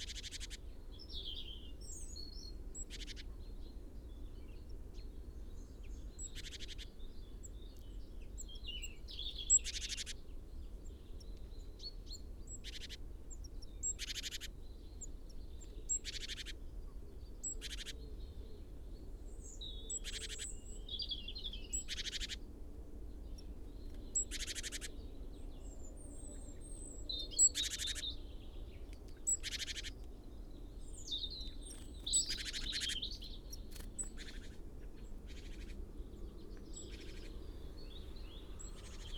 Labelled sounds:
Great Tit (Parus major)
- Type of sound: call